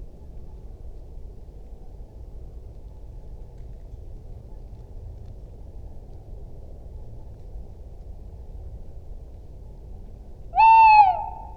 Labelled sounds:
Tawny Owl (Strix aluco)
- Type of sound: song